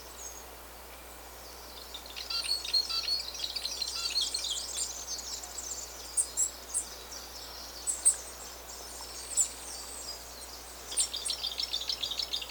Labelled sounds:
Scarlet-bellied Mountain Tanager (Anisognathus igniventris)
- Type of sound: song
- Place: Finca el Vergel, Vereda Toche, limite entre Cajamarca y Salento entre Quindio y Tolima, Colombia
- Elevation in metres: 3600
- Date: 2008-05-04 06:10
- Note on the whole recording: Ref OHM025A 1456. Dos individuos en dosel en borde de bosque. 20m del Mic. Vocalización Natural. Camino hacia la Primavera. Grabaciones realizadas en compañía de Diego Duque Montoya